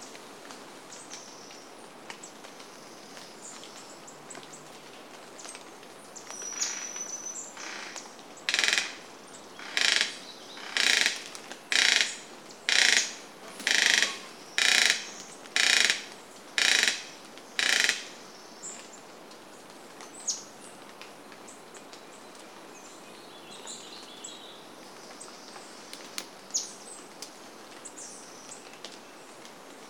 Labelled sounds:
Black-billed Mountain Toucan (Andigena nigrirostris)